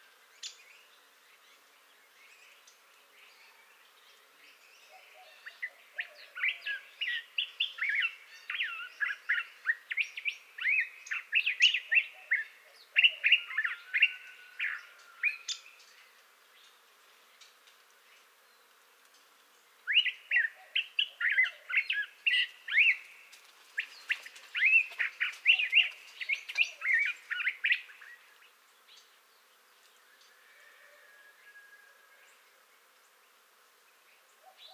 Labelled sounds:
Curve-billed Thrasher (Toxostoma curvirostre)